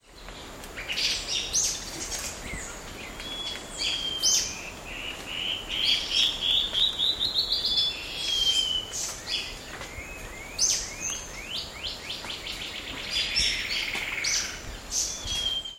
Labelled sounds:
Dusky-throated Antshrike (Thamnomanes ardesiacus)
- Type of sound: song
- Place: Rio Grande forest reserve, Bolívar, Venezuela
- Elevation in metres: 160
- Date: 2015-02-04 00:00